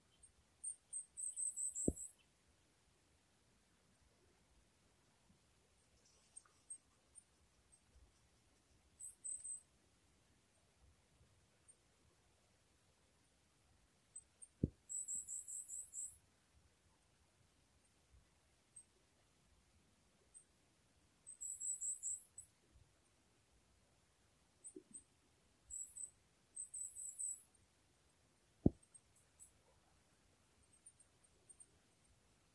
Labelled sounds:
Goldcrest (Regulus regulus)
- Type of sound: call
- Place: Ventimiglia, Provincia di Imperia, Liguria, Italy
- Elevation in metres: 460
- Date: 2020-12-13 09:35